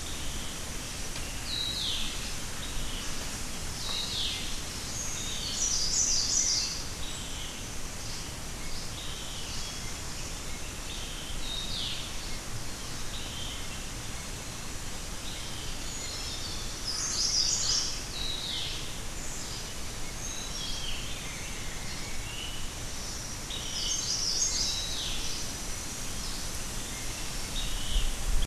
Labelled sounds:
Davison's Leaf Warbler (Phylloscopus intensior)
- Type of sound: Song